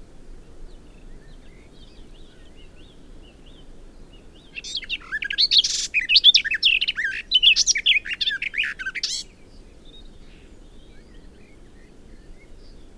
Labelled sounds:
Garden Warbler (Sylvia borin)
- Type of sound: song